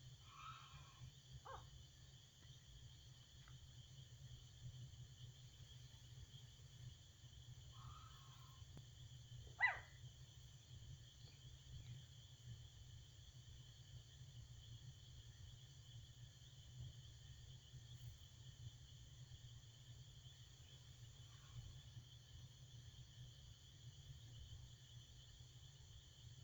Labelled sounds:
Tropical Screech Owl (Megascops choliba)